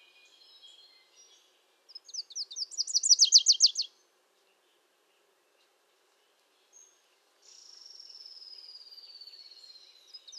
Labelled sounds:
Slate-throated Whitestart (Myioborus miniatus)
- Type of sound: song